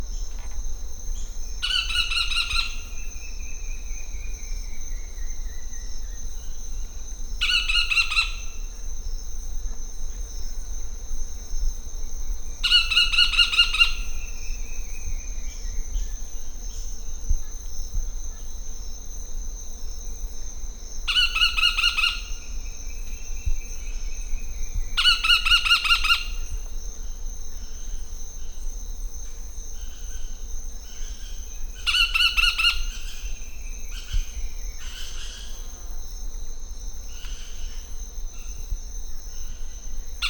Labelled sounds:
White-eyed Foliage-gleaner (Automolus leucophthalmus)
- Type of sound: song
- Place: Macarani, Bahia, Brazil
- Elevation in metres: 320
- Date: 2016-09-29 17:00